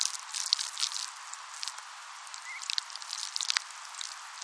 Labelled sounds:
Common Ringed Plover (Charadrius hiaticula)
- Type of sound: flight call, nocturnal flight call
- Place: Arrondissement de Vannes (near Sérent), Morbihan, Brittany, France
- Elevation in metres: 60
- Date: 2024-02-28 21:30